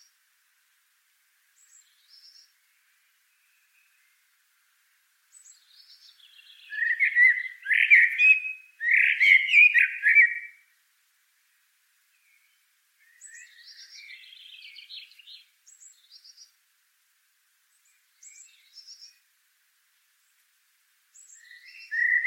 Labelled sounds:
Common Blackbird (Turdus merula)
- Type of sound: song